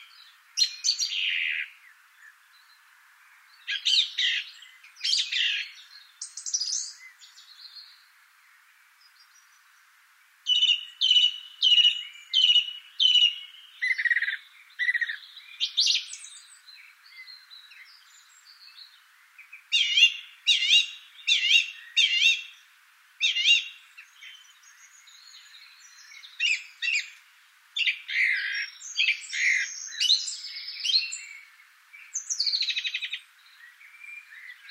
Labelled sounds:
Song Thrush (Turdus philomelos)
- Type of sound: song